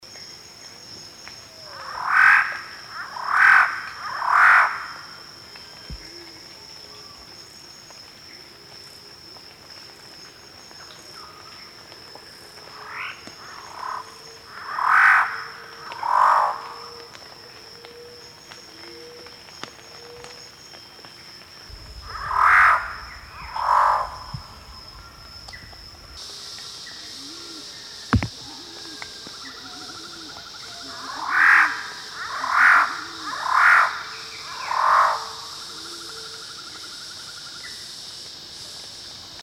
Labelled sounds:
Growling Riflebird (Ptiloris intercedens)
- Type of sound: call
- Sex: male
- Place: Varirata National Park, National Capital District, Papua New Guinea
- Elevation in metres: 750
- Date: 2006-12-31 06:50
- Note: Seen well. Ref.: NK (A 346, 380, 384, 405)